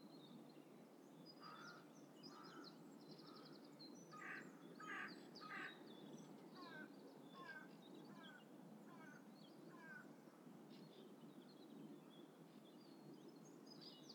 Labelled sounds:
Carrion Crow (Corvus corone)